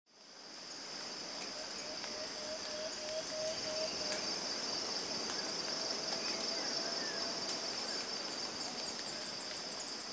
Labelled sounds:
Plain-backed Antpitta (Grallaria haplonota)
- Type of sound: song
- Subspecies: chaplinae
- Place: ACP Amuicha Entza, Zamora, Zamora Chinchipe, Ecuador
- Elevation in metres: 1700
- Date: 2013-12-21 07:00